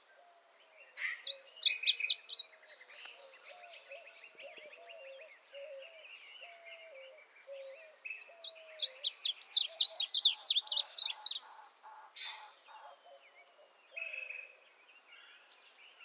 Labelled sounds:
Varied Bunting (Passerina versicolor)
- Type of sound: song